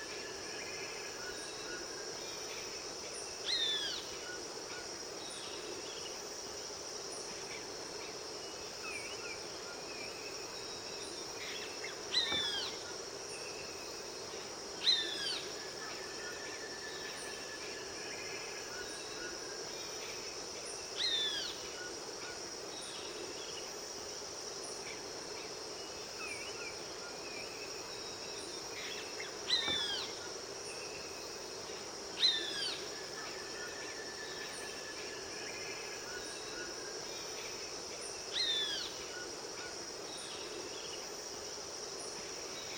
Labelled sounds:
Great Kiskadee (Pitangus sulphuratus)
- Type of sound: song